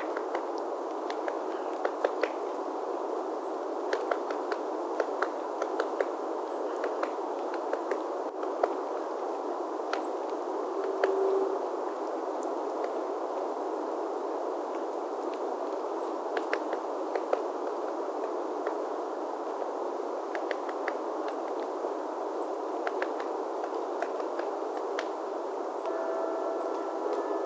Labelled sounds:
Great Spotted Woodpecker (Dendrocopos major)
- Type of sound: 'pecking'